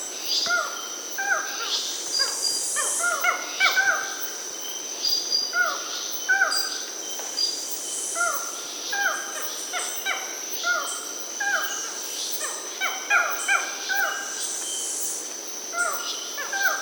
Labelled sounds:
Lined Forest Falcon (Micrastur gilvicollis)
- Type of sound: song
- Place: Reserva Natural La Isla Escondida, Orito, Putumayo, Colombia
- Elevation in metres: 850
- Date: 2018-12-30 05:40
- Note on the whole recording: song of a pair , one same ind. as XC449369